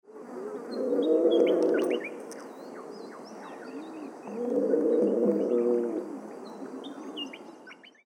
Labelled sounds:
Great-billed Heron (Ardea sumatrana)
- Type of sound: call
- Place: Hauna (Yauenian), East Sepik Province, Papua New Guinea
- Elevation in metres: 45
- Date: 2010-06-12 18:00